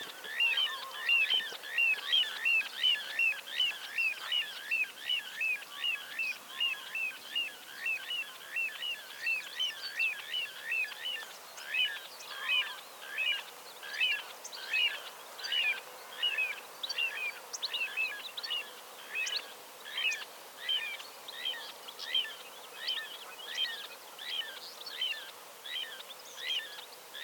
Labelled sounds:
Little Ringed Plover (Charadrius dubius)
- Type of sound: song
- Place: Kalmthout, Antwerpen, Vlaanderen, Belgium
- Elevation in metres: 20
- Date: 2019-03-24 00:00